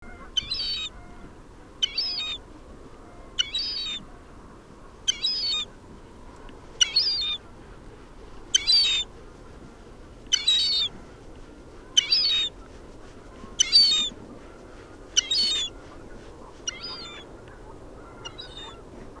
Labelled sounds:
American Herring Gull (Larus smithsonianus)
- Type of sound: call
- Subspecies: smithsonianus
- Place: Vernon Marsh, Waukesha County, Wisconsin, United States
- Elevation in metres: 237
- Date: 2010-02-21 10:00
- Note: bird in flight